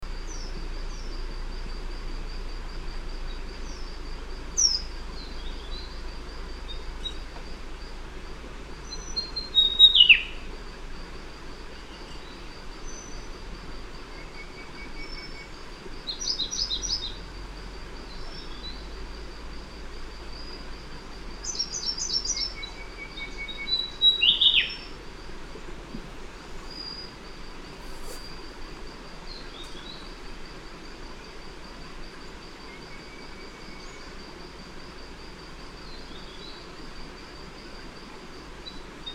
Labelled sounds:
Grey-bellied Tesia (Tesia cyaniventer)
- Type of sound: contact calls of pair while feeding, song
- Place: forest along road between Mang Ri and Ngọc Linh, Kon Tum province, Vietnam
- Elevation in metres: 1850
- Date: 2017-02-14 06:37